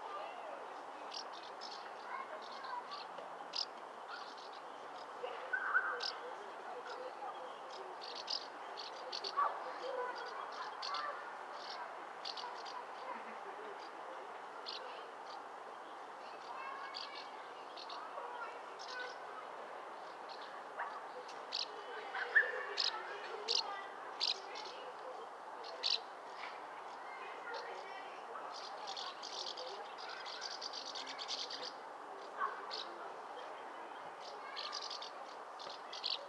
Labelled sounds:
Common House Martin (Delichon urbicum)
- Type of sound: flight call